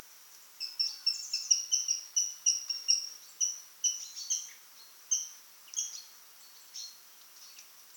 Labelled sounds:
Water Rail (Rallus aquaticus)
- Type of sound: alarm call, short calls
- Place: Armorique Natural Regional Park (near Ouessant), Finistère, Bretagne, France
- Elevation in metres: 30
- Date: 2021-11-11 08:00